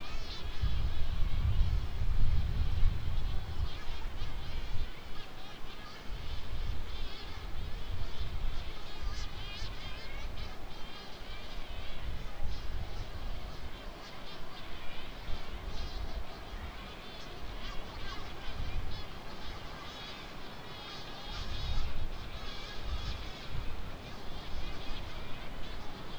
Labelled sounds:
Cory's Shearwater (Calonectris borealis)
- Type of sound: flight call, nocturnal flight call, song
- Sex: female, male
- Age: adult
- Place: Casas da Cascata, Portugal
- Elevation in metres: 70
- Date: 2023-05-20 22:39